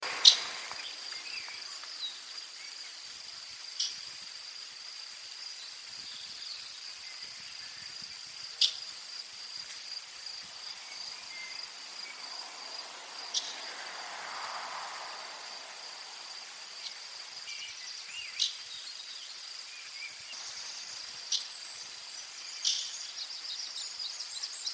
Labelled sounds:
Eurasian Crag Martin (Ptyonoprogne rupestris)
- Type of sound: flight call
- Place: Ourol, Lugo, Galicia, Spain
- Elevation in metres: 518
- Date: 2009-06-11 20:10
- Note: One bird visiting nest in an underpass highway